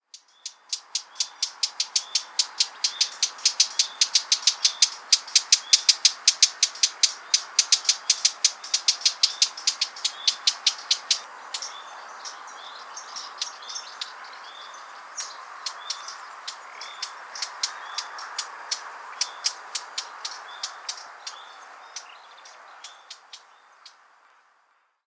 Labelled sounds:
Eurasian Blackcap (Sylvia atricapilla)
- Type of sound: alarm call
- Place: Castello D'empuries, Aiguamolls, Parking (near Castelló d'Empúries), Girona, Cataluña, Spain
- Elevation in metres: 0
- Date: 2019-08-16 07:10